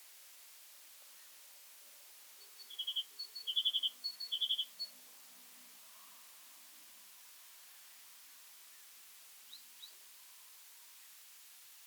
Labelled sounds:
Great Tit (Parus major)
- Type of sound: song